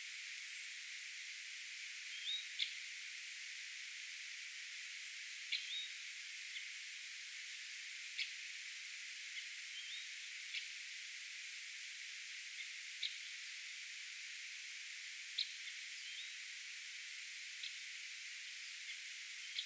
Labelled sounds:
Eurasian Siskin (Spinus spinus)
- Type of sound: call